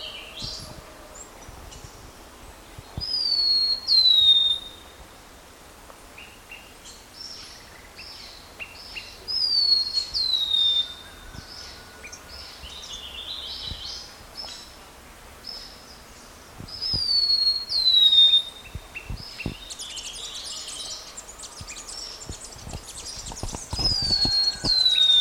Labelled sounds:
Buff-breasted Mountain Tanager (Dubusia taeniata)